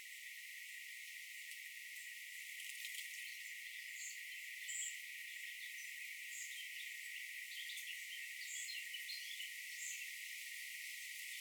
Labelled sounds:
Common Blackbird (Turdus merula)
- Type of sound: call